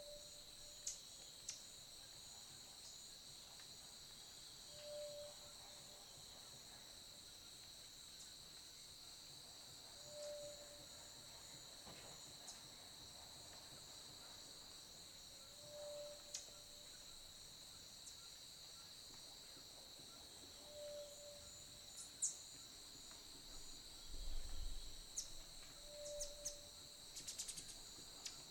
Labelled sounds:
Green Honeycreeper (Chlorophanes spiza)